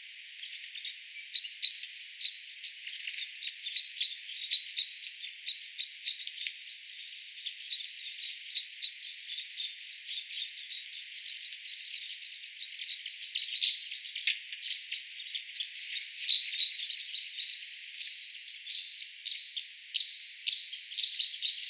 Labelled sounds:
Red Crossbill (Loxia curvirostra)
- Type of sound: song